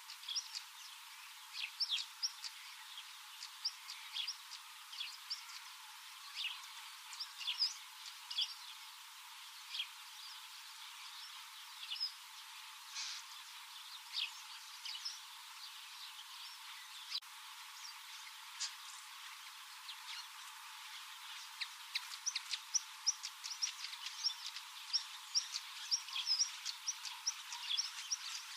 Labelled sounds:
European Stonechat (Saxicola rubicola)